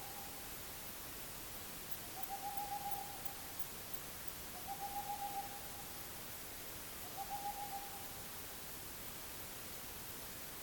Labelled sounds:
Boreal Owl (Aegolius funereus)
- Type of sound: song